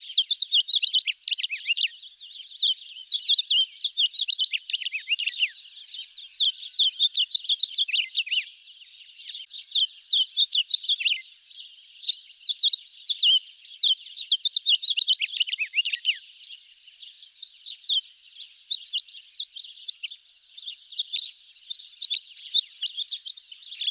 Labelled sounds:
House Finch (Haemorhous mexicanus)
- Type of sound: song
- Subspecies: roseipectus
- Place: Oaxaca, San Augustin Etla, terreno de Golf, Mexico
- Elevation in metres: 1700
- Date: 2020-05-07 07:00
- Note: wildtronics mono amplified, Tascam Dr05